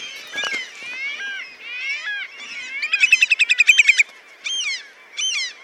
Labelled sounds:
Parasitic Jaeger (Stercorarius parasiticus)
- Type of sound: call, flight call
- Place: Brensholmen, Norway
- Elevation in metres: 10
- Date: 2013-07-22 23:30
- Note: H4n Telinga PIP Stereo ab. 100 mtr distance